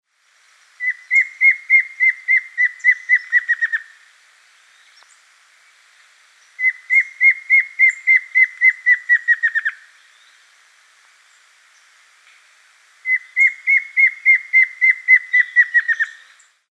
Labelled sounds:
Plain Antvireo (Dysithamnus mentalis)
- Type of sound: song
- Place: Reserva Itabo, Alto Parana, Paraguay
- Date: 2003-09-04